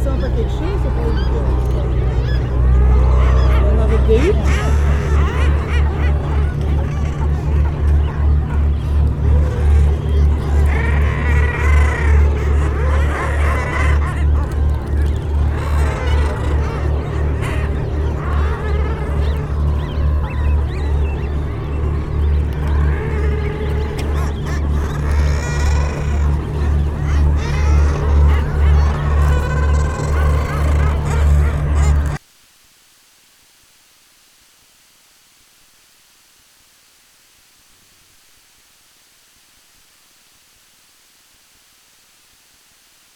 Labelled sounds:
Common Murre (Uria aalge)